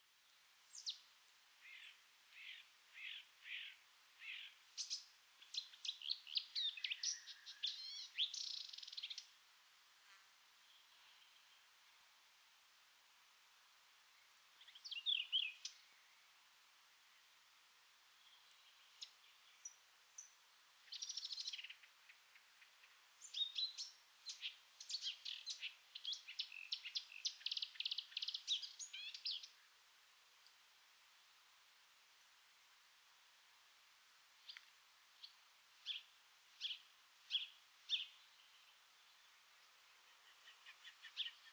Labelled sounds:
Marsh Warbler (Acrocephalus palustris)
- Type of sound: song
- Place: Marais de la Versoix, Divonne, Ain, France
- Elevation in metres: 480
- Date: 2015-06-29 13:00